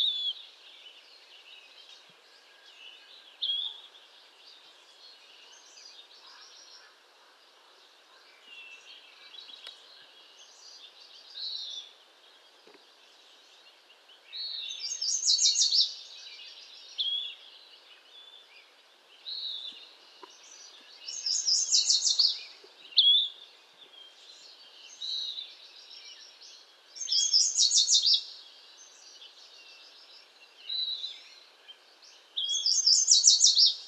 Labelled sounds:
Western Wood Pewee (Contopus sordidulus)